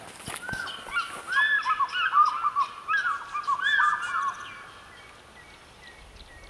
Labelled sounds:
African Fish Eagle (Haliaeetus vocifer)
- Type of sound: call
- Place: Lake Naivasha, Kenya
- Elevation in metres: 1880
- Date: 2023-04-16 12:00